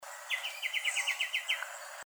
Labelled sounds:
White-winged Becard (Pachyramphus polychopterus)
- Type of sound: song
- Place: Finca San Jorge, Morelia/Caquetá, Colombia
- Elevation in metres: 240
- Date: 2020-07-05 10:00
- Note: in sub canopy